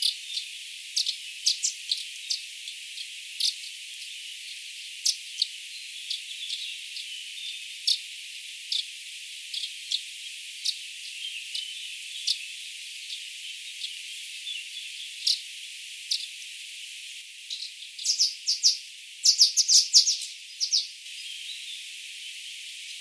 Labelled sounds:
Eurasian Crag Martin (Ptyonoprogne rupestris)